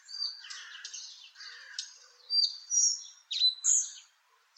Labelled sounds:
Collared Flycatcher (Ficedula albicollis)
- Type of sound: call, song
- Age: adult
- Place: Osijek, Općina Osijek, Osječko-baranjska županija, Croatia
- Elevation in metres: 90
- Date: 2021-04-28 12:00